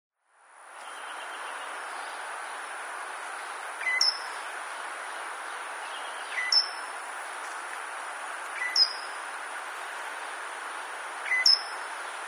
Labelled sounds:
Loggerhead Shrike (Lanius ludovicianus)
- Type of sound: call, song
- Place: Baton Rouge, East B. R. Parish, LA, United States
- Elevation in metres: 20
- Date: 2018-04-25 14:00
- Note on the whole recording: Natural songs from a bird perched about 15m up in a pecan in suburban neighborhood. At 3:35, the bird scolds young Bubo virginianus that were roosting in this tree